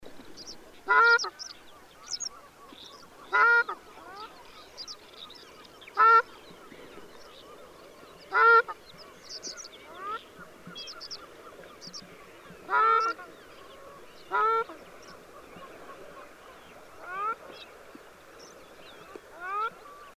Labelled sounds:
Ruddy Shelduck (Tadorna ferruginea)
- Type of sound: aggression
- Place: Telmen Nuur, Mongolia
- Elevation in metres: 2170
- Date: 2013-05-26 06:31